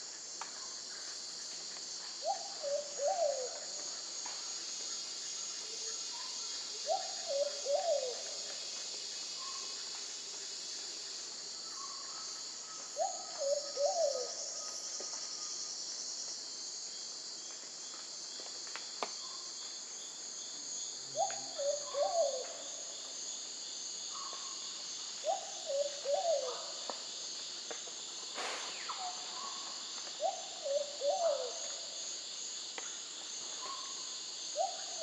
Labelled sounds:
Plumbeous Pigeon (Patagioenas plumbea)
- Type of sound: song
- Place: Orellana: Right (s) bank of Río Napo at Pompeya, Ecuador
- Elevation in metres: 260
- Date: 2007-08-27 11:00
- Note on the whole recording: This recording is a stereo soundscape featuring the Plumbeous Pigeon. The bird starts its marvelous song at 0:33 into the recording. The earlier ecosystem sounds were kept in this recording to give an idea about the sonic environment of the bird's habitat here near the Napo River